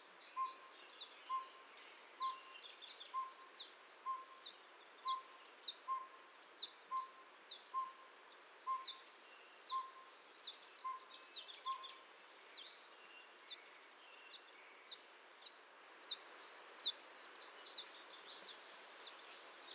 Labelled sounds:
Northern Pygmy Owl (Glaucidium californicum)
- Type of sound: song